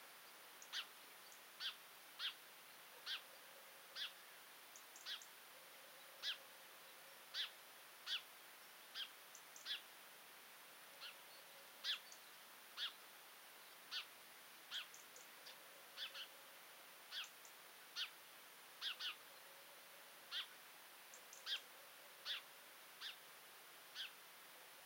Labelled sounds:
House Sparrow (Passer domesticus)
- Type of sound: song
- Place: Monfragüe (near Serradilla), Cáceres, Extremadura, Spain
- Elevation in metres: 300
- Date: 2019-01-16 11:01